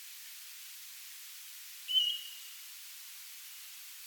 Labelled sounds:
European Golden Plover (Pluvialis apricaria)
- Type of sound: nocturnal flight call
- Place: Bremerhaven, Bremen, Germany
- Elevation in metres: 10
- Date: 2020-10-09 01:00